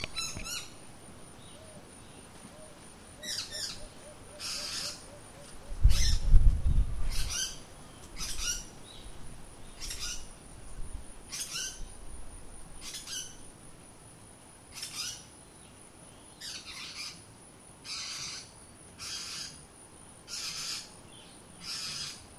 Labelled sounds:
Pohnpei Lorikeet (Trichoglossus rubiginosus)
- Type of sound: call
- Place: Dohlen Kahmar, Micronesia
- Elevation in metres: 69
- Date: 2010-11-27